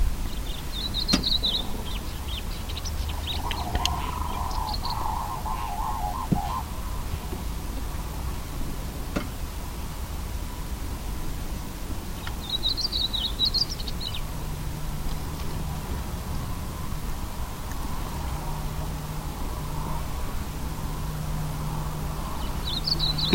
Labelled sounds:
Yellow-bellied Eremomela (Eremomela icteropygialis)
- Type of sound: call
- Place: Camdeboo National Park (near Graaff-Reinet), Western District, Eastern Cape, South Africa
- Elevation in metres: 800
- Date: 2014-09-07 10:00